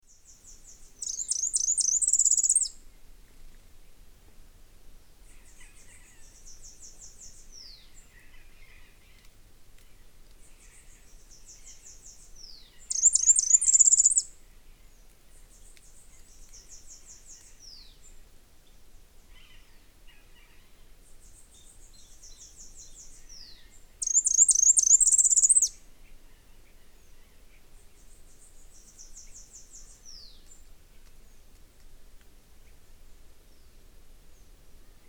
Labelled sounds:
Tropical Parula (Setophaga pitiayumi)
- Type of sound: song
- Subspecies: pitiayumi
- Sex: male
- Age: adult
- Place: Vitória da Conquista, Bahia, Brazil
- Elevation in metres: 900
- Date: 2022-09-30 10:52